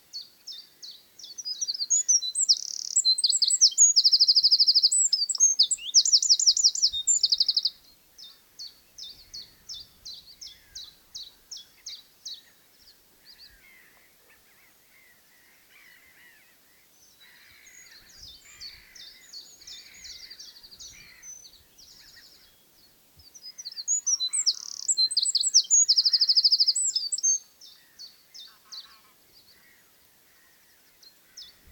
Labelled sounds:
Eurasian Wren (Troglodytes troglodytes)
- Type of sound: song